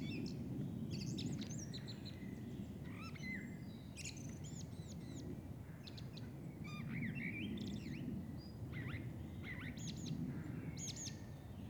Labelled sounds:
Common Blackbird (Turdus merula)
- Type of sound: song